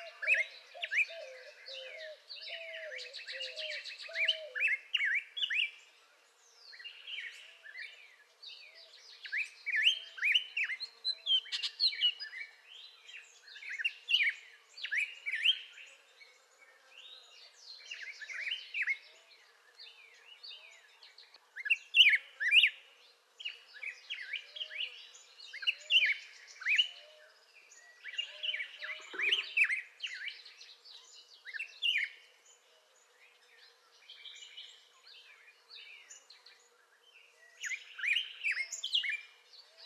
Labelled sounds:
Yellow Grosbeak (Pheucticus chrysopeplus)